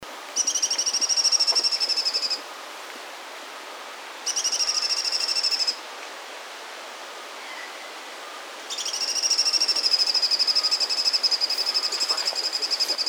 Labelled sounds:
Fork-tailed Sunbird (Aethopyga christinae)
- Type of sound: call
- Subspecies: latouchii
- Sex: male
- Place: Fuzhou Forest Park, Fuzhou, Fujian Province, China
- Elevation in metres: 70
- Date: 2014-05-09 19:23